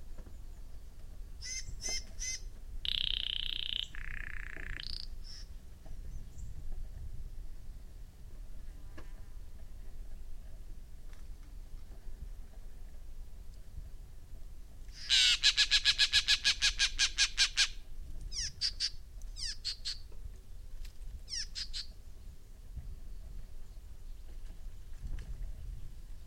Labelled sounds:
Green Jay (Cyanocorax luxuosus)